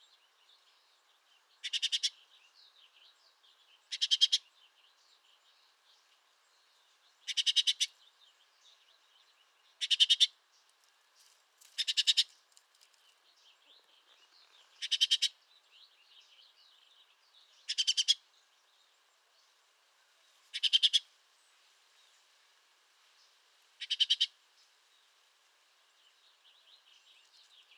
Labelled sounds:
Bullock's Oriole (Icterus bullockii)
- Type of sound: begging call